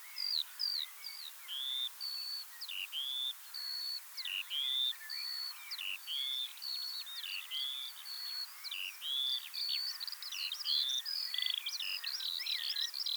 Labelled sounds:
Eurasian Skylark (Alauda arvensis)
- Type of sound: song